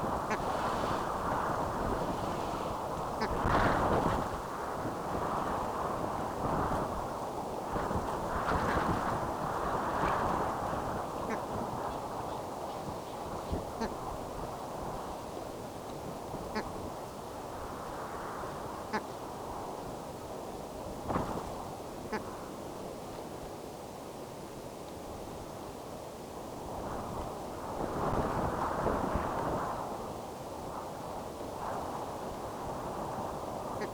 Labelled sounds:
Great Skua (Stercorarius skua)